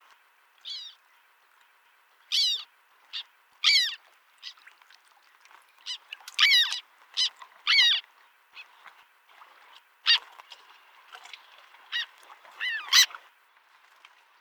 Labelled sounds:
Black Tern (Chlidonias niger)
- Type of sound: flight call
- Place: Gorgova, Comuna Maliuc, Județul Tulcea, Romania
- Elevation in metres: 0
- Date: 2014-05-09 08:00